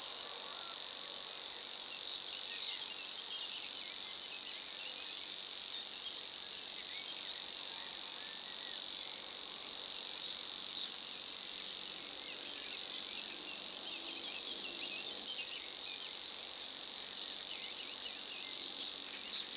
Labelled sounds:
Savi's Warbler (Locustella luscinioides)